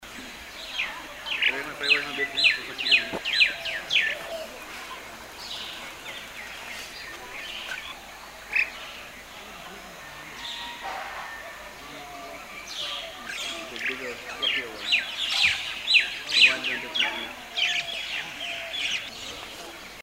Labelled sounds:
Common Myna (Acridotheres tristis)
- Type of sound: call
- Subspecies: tristis
- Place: Nameri Eco Camp, Potasali, Assam, India
- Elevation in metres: 100
- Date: 2012-11-27 16:00